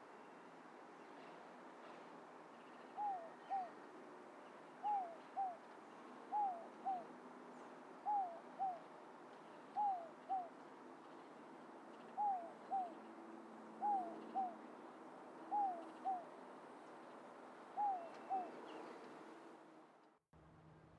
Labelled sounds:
Inca Dove (Columbina inca)
- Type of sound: song